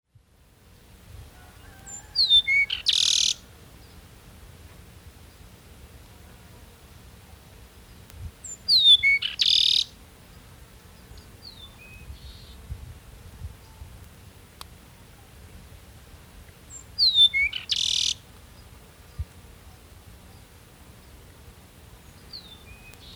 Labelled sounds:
Peruvian Meadowlark (Leistes bellicosus)
- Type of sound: song
- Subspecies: bellicosa
- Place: Loja: km 13 Saraguro-Selva Alegre road, Ecuador
- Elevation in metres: 2700
- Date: 1995-02-13